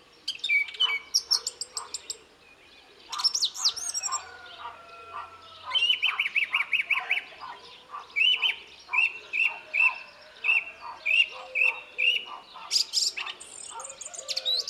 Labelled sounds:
Song Thrush (Turdus philomelos)
- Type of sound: song